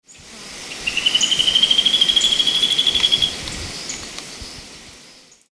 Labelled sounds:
Yellow-eared Woodpecker (Veniliornis maculifrons)
- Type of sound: canto
- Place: Comunidade Quilombola de Monte Alegre, Brazil
- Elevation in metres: 100
- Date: 2018-04-12 15:40